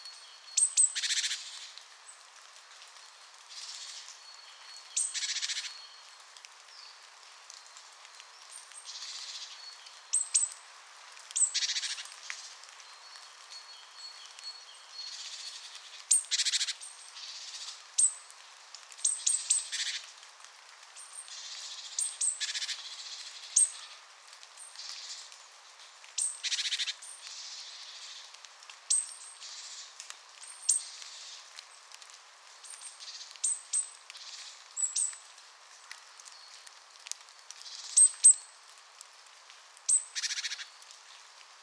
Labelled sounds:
Great Tit (Parus major)
- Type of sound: alarm call
- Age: adult
- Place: Espérou Col de la Serreyrède (near Valleraugue), Gard, Occitanie, France
- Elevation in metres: 1300
- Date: 2021-02-09 15:39
- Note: Tascam DR05, Dodotronic Parabole